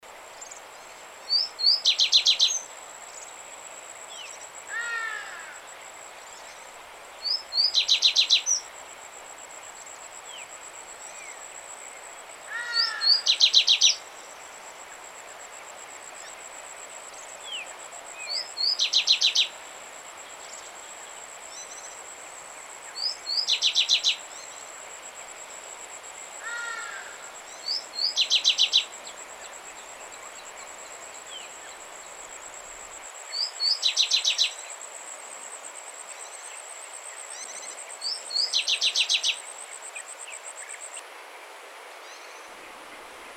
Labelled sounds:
Cinnamon Bracken Warbler (Bradypterus cinnamomeus)
- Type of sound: song
- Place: Kirinyaga County, Kenya
- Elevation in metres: 2100
- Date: 2018-11-13 16:09